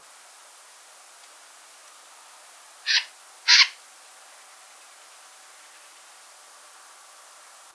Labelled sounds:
Common Snipe (Gallinago gallinago)
- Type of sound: flight call, nocturnal flight call
- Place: Ida Gerhard, Netherlands
- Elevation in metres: 10
- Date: 2020-08-30 03:17